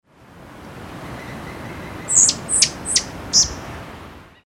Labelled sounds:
Island Thrush (Turdus poliocephalus)
- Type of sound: call
- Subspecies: carbonarius
- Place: Tari Gap, between Tari and Mendi, Southern Highlands, Papua New Guinea
- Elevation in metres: 2760
- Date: 2006-12-26 18:40
- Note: Seen well. Different individual from previous recording. Ref.: N.Krabbe (A 361)